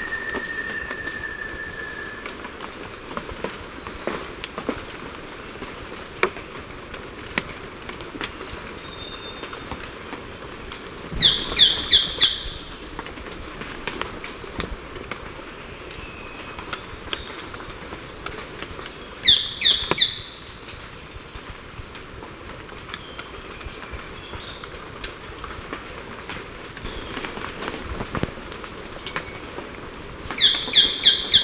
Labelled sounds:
Western Woodhaunter (Automolus virgatus)
- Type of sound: song